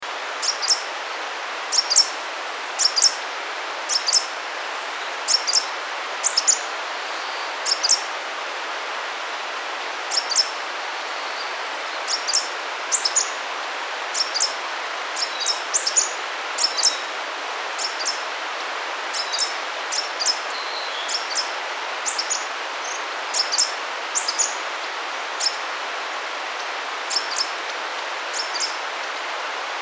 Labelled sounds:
Green-tailed Sunbird (Aethopyga nipalensis)
- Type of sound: song
- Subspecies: koelzi
- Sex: male
- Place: Mishmi, above Hunli (3), Arunachal Pradesh, India
- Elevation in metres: 2300
- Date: 2013-04-08 15:44
- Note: One male on the top of a medium size bush - this is presumably a song